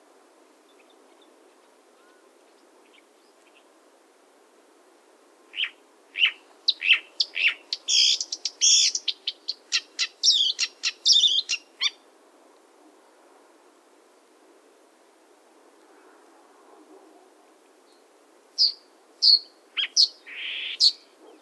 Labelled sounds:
Marsh Warbler (Acrocephalus palustris)
- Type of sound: song